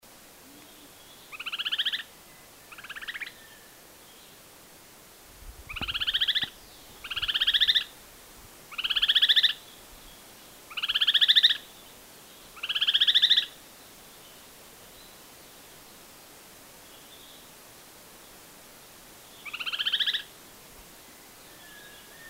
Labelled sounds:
Perija Tapaculo (Scytalopus perijanus)
- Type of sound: song
- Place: Cesar. Manaure, Serranía de Perijá, Páramo de Sabana Rubia, Colombia
- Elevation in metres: 2500
- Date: 2015-03-31 16:30